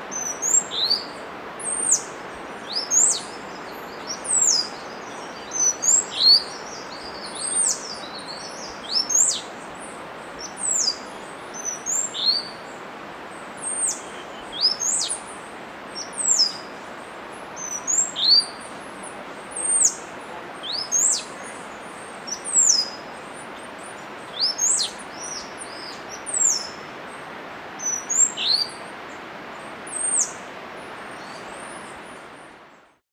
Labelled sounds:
Grey-browed Brushfinch (Arremon assimilis)
- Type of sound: song